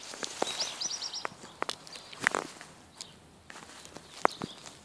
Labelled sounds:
Common Redstart (Phoenicurus phoenicurus)
- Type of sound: aberrant, song
- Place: Wenslingen, Sissach, Basel-Landschaft, Switzerland
- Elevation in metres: 550
- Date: 2015-04-16 09:00